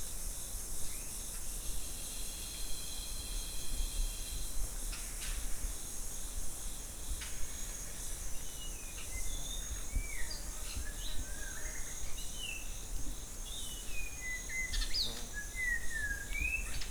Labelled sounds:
Rufous-tailed Palm Thrush (Cichladusa ruficauda)
- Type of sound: song